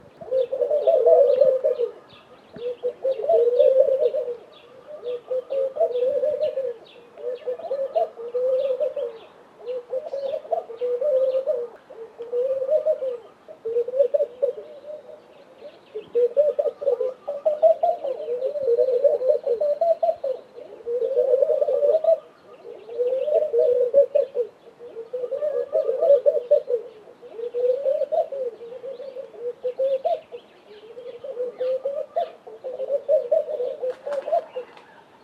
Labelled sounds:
Laughing Dove (Spilopelia senegalensis)
- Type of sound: call
- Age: adult
- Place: Makana Local Municipality (near Grahamstown), Western District, Eastern Cape, South Africa
- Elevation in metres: 600
- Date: 2020-03-29 06:30
- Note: Doves heard calling from a tree near a suburban house in the dawn chorus in the early morning in autumn